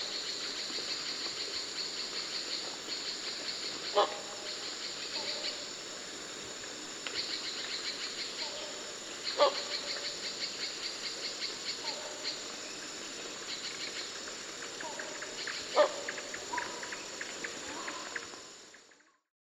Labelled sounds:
Rhinoceros Hornbill (Buceros rhinoceros)
- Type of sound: call